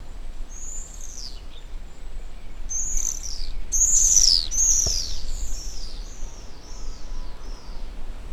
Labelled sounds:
Malagasy Black Swift (Apus balstoni)
- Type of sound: call
- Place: Antsiranana Urban, Antsiranana Province, Madagascar
- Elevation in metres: 2
- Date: 2020-08-22 07:10